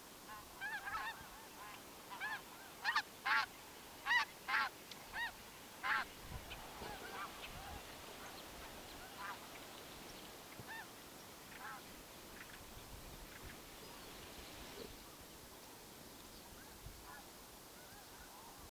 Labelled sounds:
Snow Goose (Anser caerulescens)
- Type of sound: call